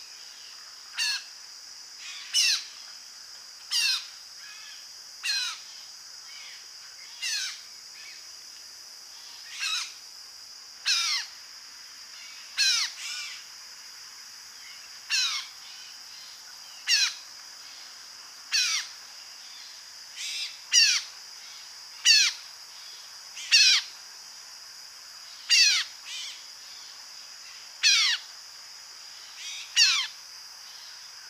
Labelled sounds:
Grey Catbird (Dumetella carolinensis)
- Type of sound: call